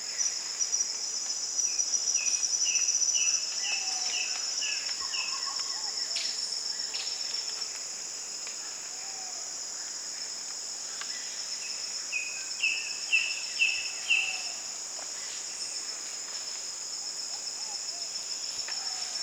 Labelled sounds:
Bamboo Antshrike (Cymbilaimus sanctaemariae)
- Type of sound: song